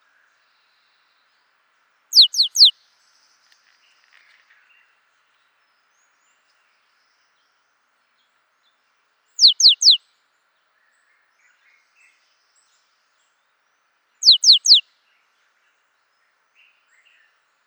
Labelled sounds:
African Pied Wagtail (Motacilla aguimp)
- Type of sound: song